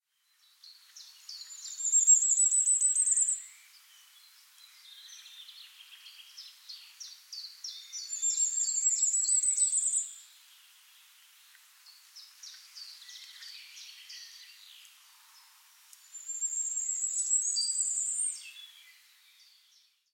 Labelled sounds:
Common Firecrest (Regulus ignicapilla)
- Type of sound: song
- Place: Rheden, Rheden, Gelderland, Netherlands
- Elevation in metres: 80
- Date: 2013-05-05 7:45